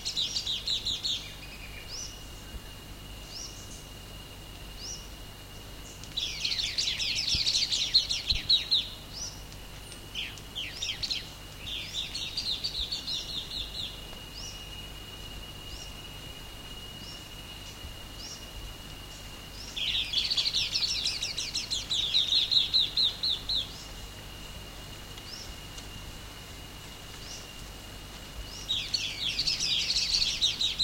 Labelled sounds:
Three-striped Flycatcher (Conopias trivirgatus)